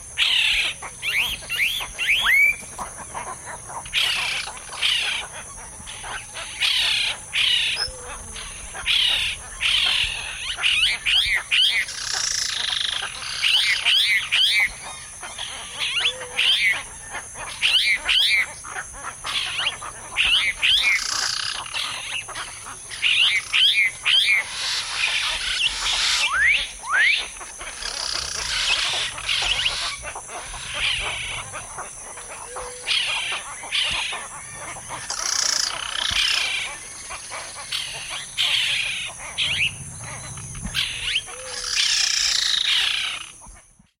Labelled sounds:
Black-capped Donacobius (Donacobius atricapilla)
- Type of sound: song